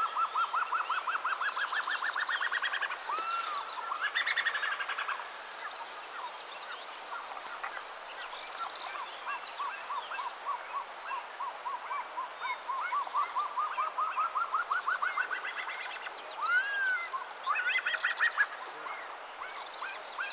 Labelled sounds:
Altai Snowcock (Tetraogallus altaicus)